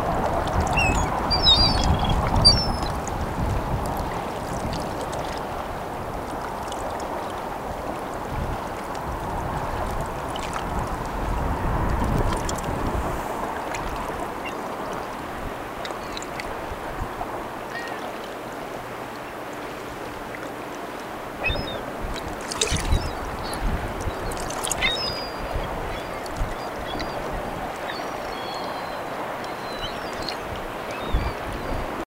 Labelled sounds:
Ring-billed Gull (Larus delawarensis)
- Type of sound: call